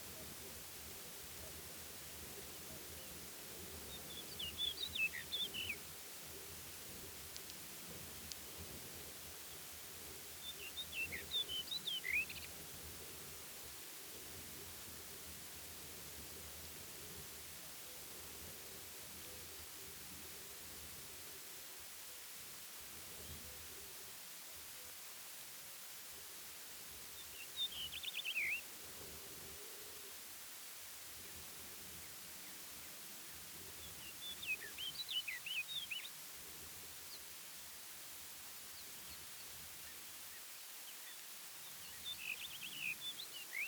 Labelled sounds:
Common Rock Thrush (Monticola saxatilis)